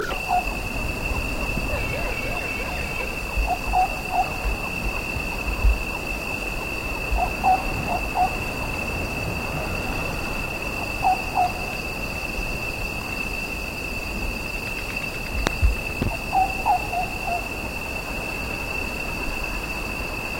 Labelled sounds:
Christmas Boobook (Ninox natalis)
- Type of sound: song
- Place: Christmas Island, Australia
- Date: 1999-05-13